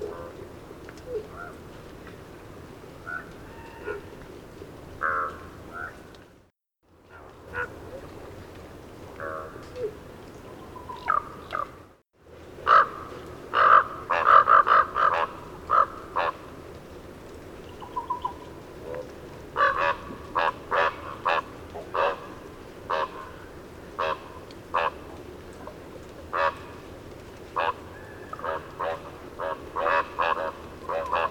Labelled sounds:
Northern Raven (Corvus corax)
- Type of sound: call